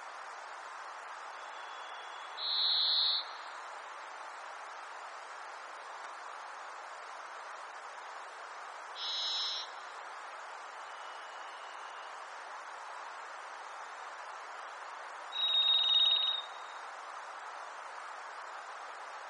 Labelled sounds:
Varied Thrush (Ixoreus naevius)
- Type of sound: song